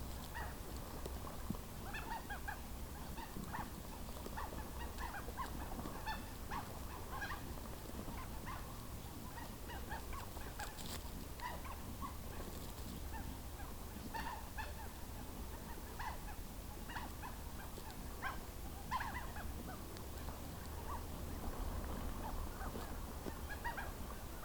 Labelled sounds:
Mandarin Duck (Aix galericulata)
- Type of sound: call